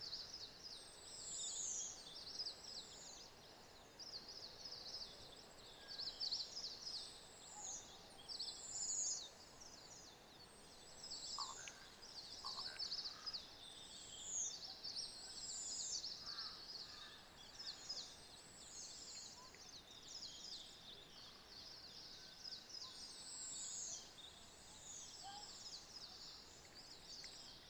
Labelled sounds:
Large-billed Crow (Corvus macrorhynchos)
- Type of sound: call